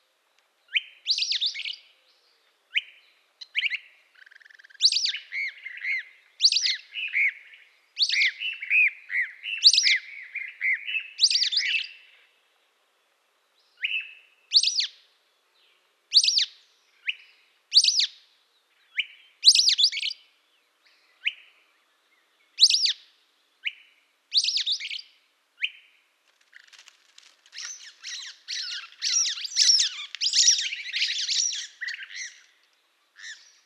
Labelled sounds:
Sulphur-bellied Flycatcher (Myiodynastes luteiventris)